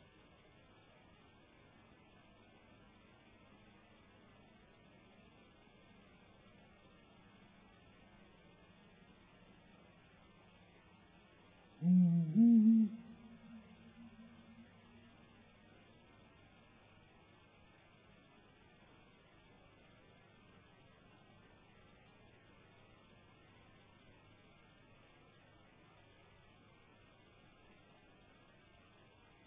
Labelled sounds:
Blakiston's Fish Owl (Bubo blakistoni)
- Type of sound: duet